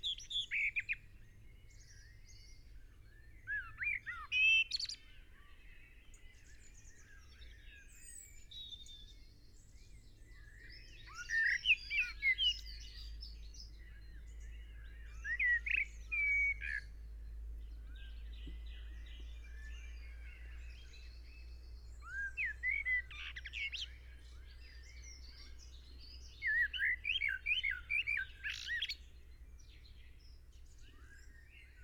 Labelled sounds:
Common Blackbird (Turdus merula)
- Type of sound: song